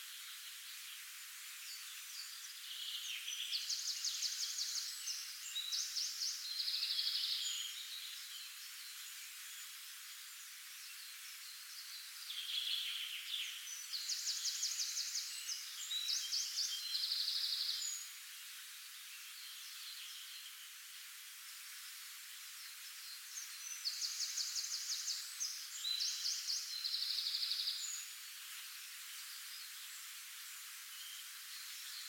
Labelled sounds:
Eurasian Wren (Troglodytes troglodytes)
- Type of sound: song